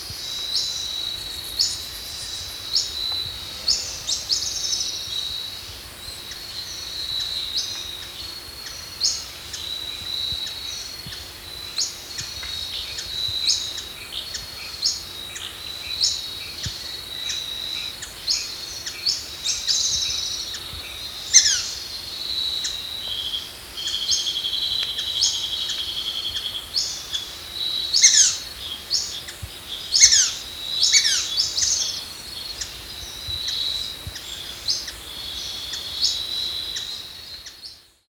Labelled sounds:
Rufous-browed Tyrannulet (Phylloscartes superciliaris)
- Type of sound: dawn song